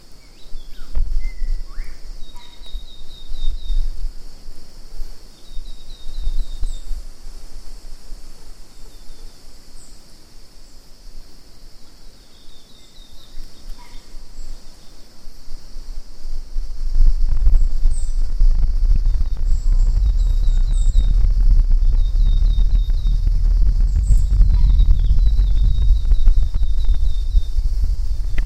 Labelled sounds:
Morotai White-eye (Zosterops dehaani)
- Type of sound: song
- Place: Jalan Logging Besar, East Morotai, Morotai Island, North Maluku, Indonesia
- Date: 2014-07-03 10:44
- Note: Two birds, including same bird as XC194805